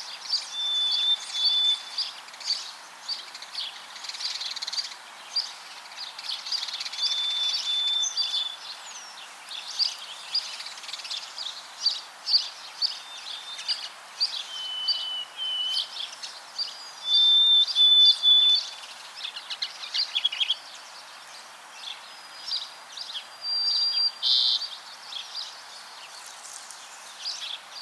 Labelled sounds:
Harris's Sparrow (Zonotrichia querula)